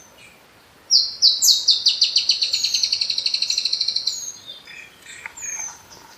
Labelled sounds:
Dusky-tailed Antbird (Drymophila malura)
- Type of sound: song
- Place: Sede Ornithos, Morretes, Paraná, Brazil
- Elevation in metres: 20
- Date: 2019-04-17 9:48